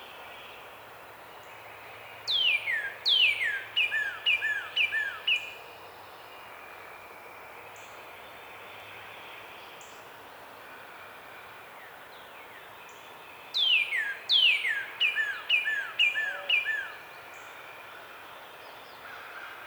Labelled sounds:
Northern Cardinal (Cardinalis cardinalis)
- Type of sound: song